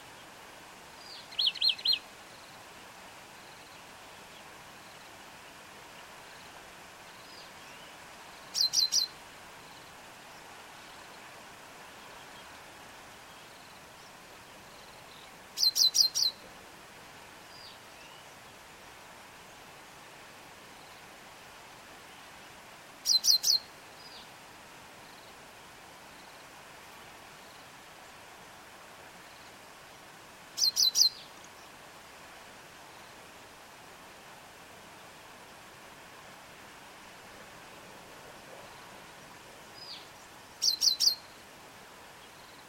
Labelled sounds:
Cape Wagtail (Motacilla capensis)
- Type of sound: song
- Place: Port Alfred, Western District, Eastern Cape, South Africa
- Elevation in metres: 20
- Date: 2019-02-02 09:30
- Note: Bird seen calling from the top of a fence pole in the early morning near a dried up marsh in mid summer